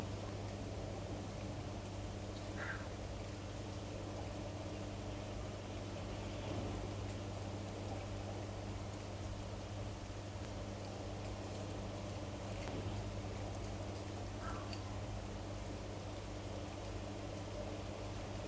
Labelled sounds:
Little Egret (Egretta garzetta)
- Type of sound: nocturnal flight call
- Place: Jarrow, County Durham, Great Britain, United Kingdom
- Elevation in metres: 30
- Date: 2020-06-14 00:26